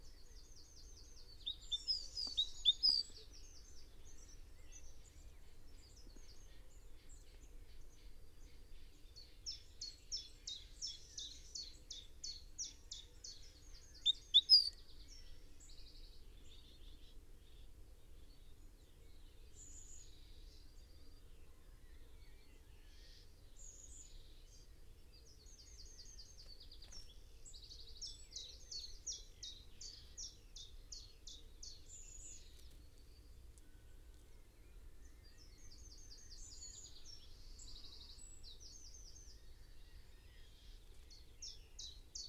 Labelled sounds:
Great Tit (Parus major)
- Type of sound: call
- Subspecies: newtoni
- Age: adult
- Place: Ryedale District (near Helperthorpe), North Yorkshire, England, United Kingdom
- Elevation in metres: 80
- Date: 2023-05-06 06:55